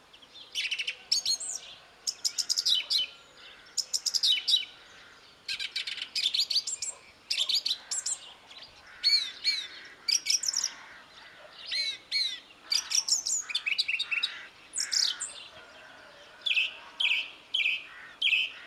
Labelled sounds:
Song Thrush (Turdus philomelos)
- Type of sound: song